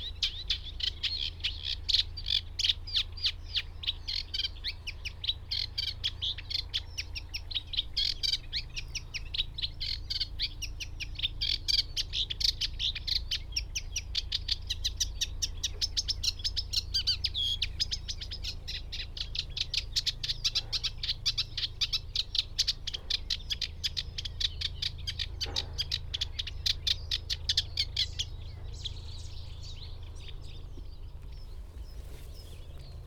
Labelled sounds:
Eurasian Reed Warbler (Acrocephalus scirpaceus)
- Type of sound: song